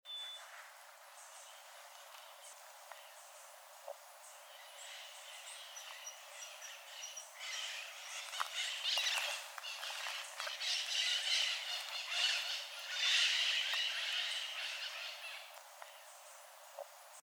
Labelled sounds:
Scarlet-fronted Parakeet (Psittacara wagleri)
- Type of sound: call
- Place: Planada de las Diglossas, Colombia
- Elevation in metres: 2000
- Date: 2021-01-07 14:00